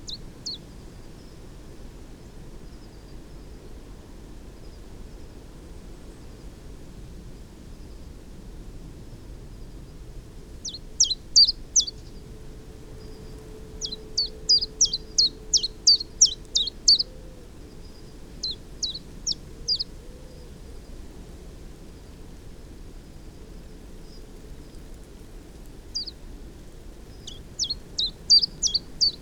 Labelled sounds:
Common Chiffchaff (Phylloscopus collybita)